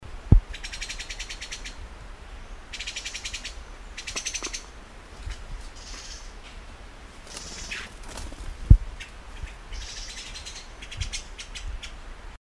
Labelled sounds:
Red-crowned Ant Tanager (Habia rubica)
- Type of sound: call
- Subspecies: rosea
- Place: Laguna La Maria, Colima, Mexico
- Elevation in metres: 1300
- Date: 2015-08-09 12:00